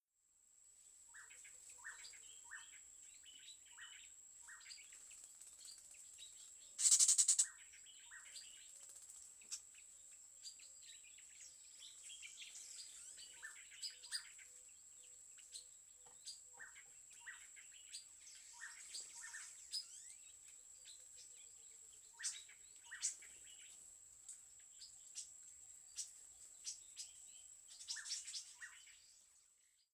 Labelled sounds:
Yellow-crowned Gonolek (Laniarius barbarus)
- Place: Brufut, Kombo North/St Marie, Brikama, Gambia
- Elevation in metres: 10
- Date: 2023-11-18 15:30